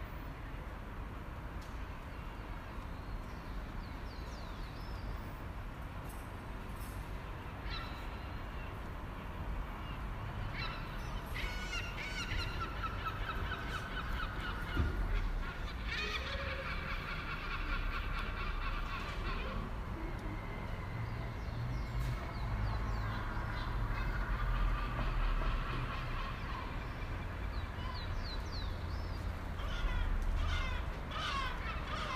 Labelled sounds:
Kelp Gull (Larus dominicanus)